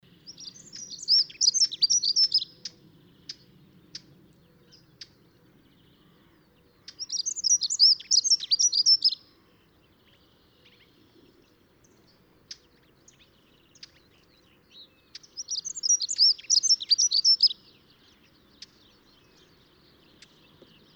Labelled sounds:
Dunnock (Prunella modularis)
- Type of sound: song
- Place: Saint-Léger-Triey, Côte-d'Or, Bourgogne-Franche-Comté, France
- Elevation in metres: 190
- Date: 2006-04-09 08:30